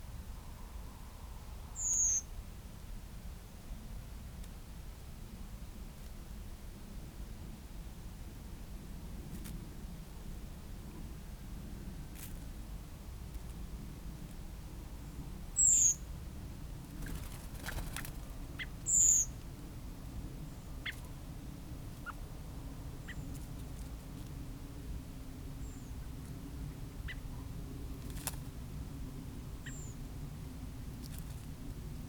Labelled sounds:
Redwing (Turdus iliacus)
- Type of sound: call
- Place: Ryedale District (near Helperthorpe), North Yorkshire, England, United Kingdom
- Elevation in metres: 90
- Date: 2017-12-18 07:40
- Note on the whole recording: Redwing call ... not filtered ... open lavalier mics clipped to hedgerow ... background noise